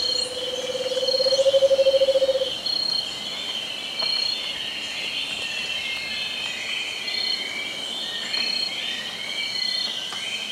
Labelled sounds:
Scaled Antpitta (Grallaria guatimalensis)
- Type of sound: song